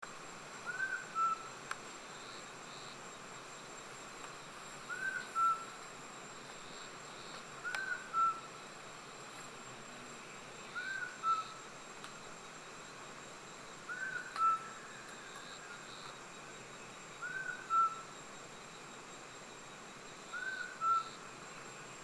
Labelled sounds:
Large-headed Flatbill (Ramphotrigon megacephalum)
- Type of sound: song
- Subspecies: bolivianum
- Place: Purus River, Boca do Acre, State of Amazonas, Brazil
- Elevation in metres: 150
- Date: 2016-05-23 06:30
- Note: FCF01751 - Fonoteca Casa da Floresta